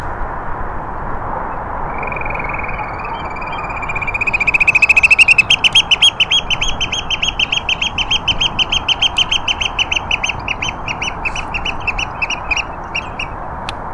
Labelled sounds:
Eurasian Oystercatcher (Haematopus ostralegus)
- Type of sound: song
- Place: Great Yarmouth District, Norfolk, England, United Kingdom
- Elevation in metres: 0
- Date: 2017-04-14 08:00